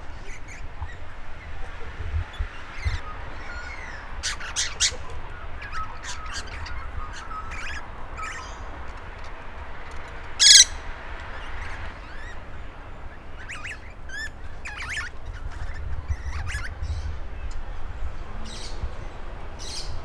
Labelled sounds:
Musk Lorikeet (Glossopsitta concinna)
- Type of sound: call